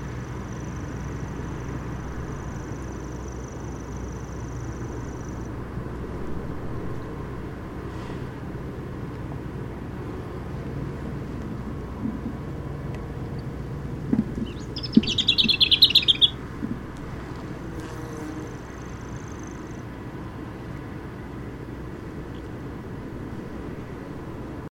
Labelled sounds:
Lesser Whitethroat (Curruca curruca)